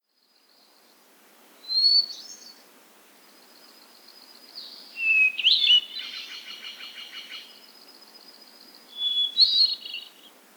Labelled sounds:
Hermit Thrush (Catharus guttatus)
- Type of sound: song
- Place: Philo, Mendocino County, California, United States
- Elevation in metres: 50
- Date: 1993-07-10
- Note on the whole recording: These recordings from 1993 and 1995 were my first recordings. I was using a 12 inch wooden salad bowl as a parabola with a clip on microphone using a AIWA stereo recorder/player. I recently found the cassettes in the garage. Recorded in the morning